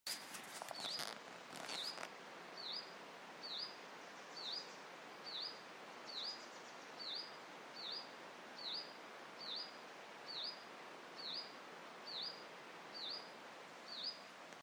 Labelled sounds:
Hutton's Vireo (Vireo huttoni)
- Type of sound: song
- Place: Washington (near Everson), Whatcom County, Washington, United States
- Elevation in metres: 140
- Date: 2020-05-04 06:30